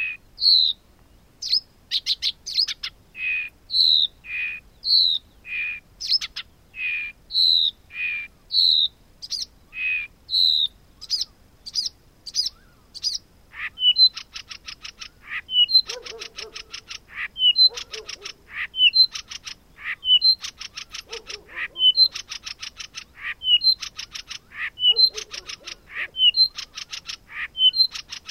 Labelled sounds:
Blyth's Reed Warbler (Acrocephalus dumetorum)
- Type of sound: song